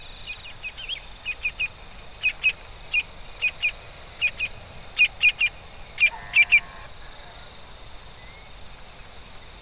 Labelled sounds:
Campo Flicker (Colaptes campestris)
- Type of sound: call
- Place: Fazenda Sao Pedro, Curitiba, Paraná, Brazil
- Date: 2004-08-10 16:00
- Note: ID certainty 100%. (Archiv. tape 334 side B track 14 seq. A)